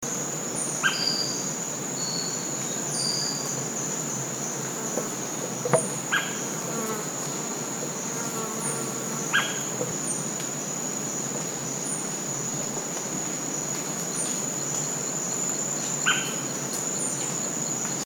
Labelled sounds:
White-winged Cotinga (Xipholena atropurpurea)
- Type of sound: call
- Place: Sucupira - Santa Cruz Cabrália, Bahia, Brazil
- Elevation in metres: 80
- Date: 2015-05-19 07:00
- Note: FCF01432 - Fonoteca Casa da Floresta